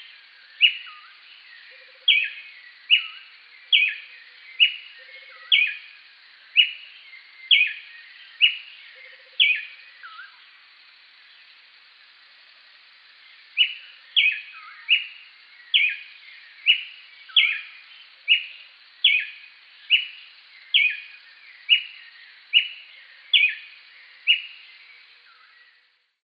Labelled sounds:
Ruby-crowned Tanager (Tachyphonus coronatus)
- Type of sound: song